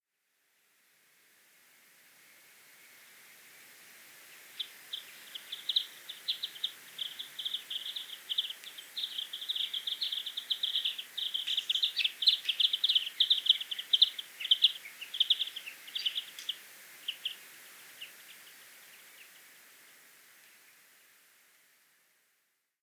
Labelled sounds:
European Greenfinch (Chloris chloris)
- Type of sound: flight call
- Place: Arnhem, Arnhem, Gelderland, Netherlands
- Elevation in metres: 10
- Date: 2017-10-30 07:48